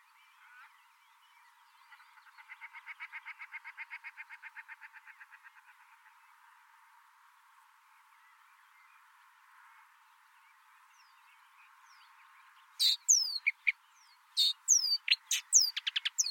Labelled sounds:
Marsh Warbler (Acrocephalus palustris)
- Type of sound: song